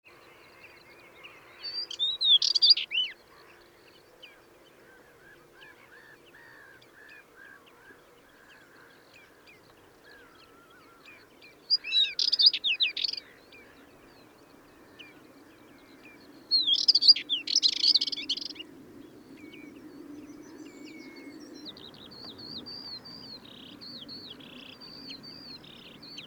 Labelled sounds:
Spectacled Warbler (Curruca conspicillata)
- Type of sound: song
- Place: Burnham-Overy-Staithe, Norfolk, United Kingdom
- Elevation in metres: 0
- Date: 2014-06-04 06:56